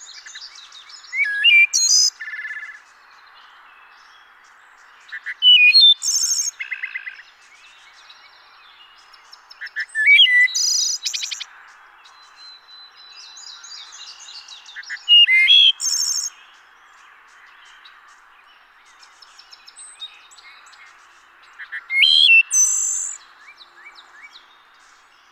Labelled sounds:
Wood Thrush (Hylocichla mustelina)
- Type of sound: song